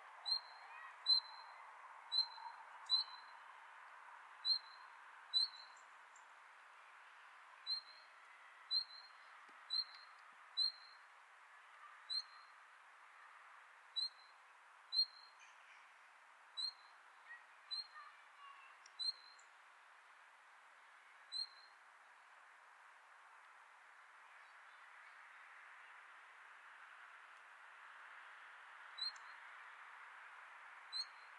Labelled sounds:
Common Chiffchaff (Phylloscopus collybita)
- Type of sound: call